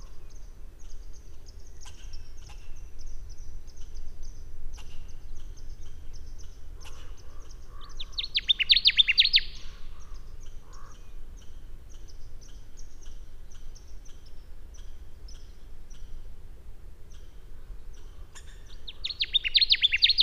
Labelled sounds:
Connecticut Warbler (Oporornis agilis)
- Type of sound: song